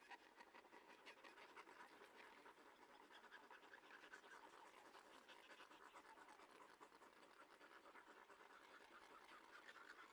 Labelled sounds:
Antarctic Petrel (Thalassoica antarctica)